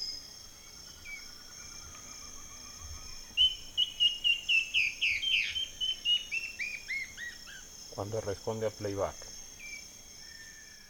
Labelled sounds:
Imeri Warbling Antbird (Hypocnemis flavescens)